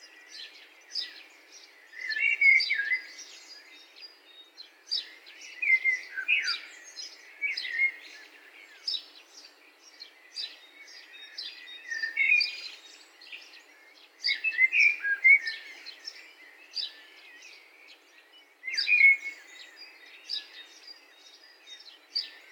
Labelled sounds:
House Sparrow (Passer domesticus)